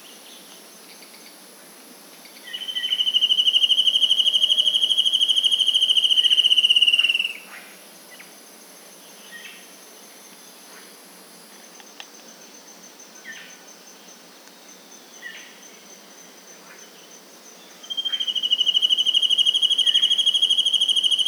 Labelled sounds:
Spot-backed Antshrike (Hypoedaleus guttatus)
- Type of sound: song